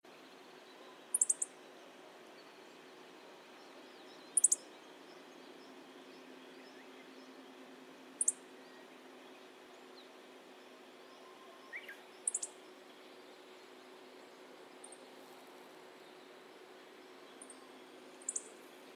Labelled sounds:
Meadow Bunting (Emberiza cioides)
- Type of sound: call
- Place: Seogwipo, Jeju-do, South Korea
- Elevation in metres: 160
- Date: 2017-04-09 09:00